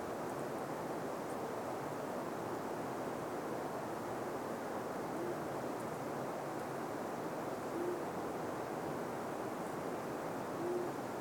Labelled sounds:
Long-eared Owl (Asio otus)
- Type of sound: song